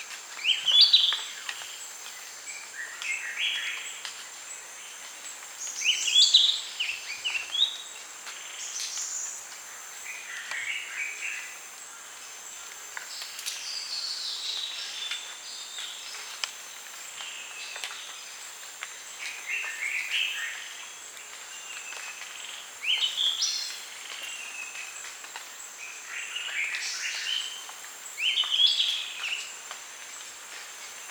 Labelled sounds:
Green-backed Flycatcher (Ficedula elisae)
- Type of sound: subsong